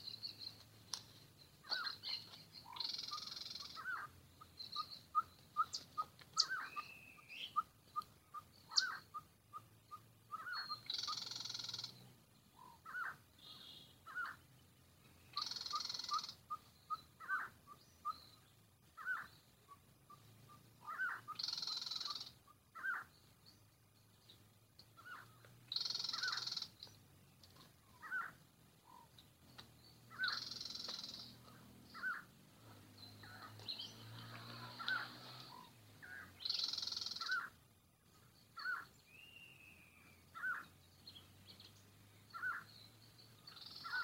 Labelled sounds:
Black-backed Antshrike (Thamnophilus melanonotus)
- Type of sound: song